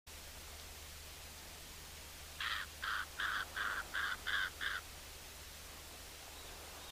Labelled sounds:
Slender-billed Gull (Chroicocephalus genei)
- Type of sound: call
- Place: salinas de bonanza, sanlúcar de barrameda, cádiz, andalucía, Spain
- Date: 2016-08-07